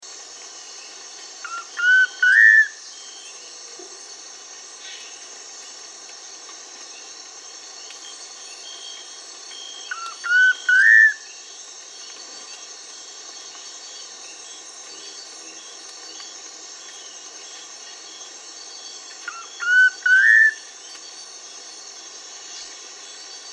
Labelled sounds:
Choco Poorwill (Nyctiphrynus rosenbergi)
- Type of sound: song
- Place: agua clara, Buenaventura, Valle del Cauca, Colombia
- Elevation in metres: 150
- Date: 2017-08-31 19:00